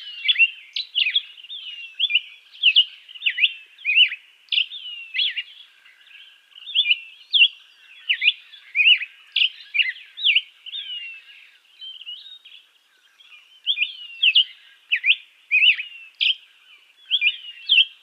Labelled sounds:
Black-headed Grosbeak (Pheucticus melanocephalus)
- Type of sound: dawn song